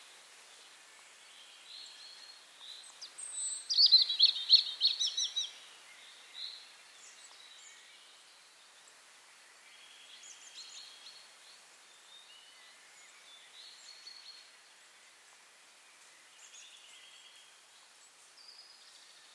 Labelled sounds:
European Robin (Erithacus rubecula)
- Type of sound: song